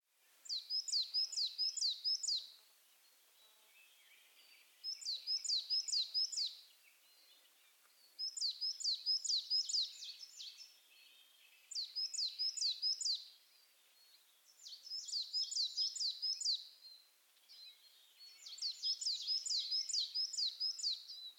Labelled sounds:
Coal Tit (Periparus ater)
- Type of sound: song
- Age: adult
- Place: Snieznik Massif, Kłodzko County, Lower Silesian Voivodeship, Poland
- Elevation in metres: 1200
- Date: 2023-05-04 17:30
- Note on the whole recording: spruce forest, mountain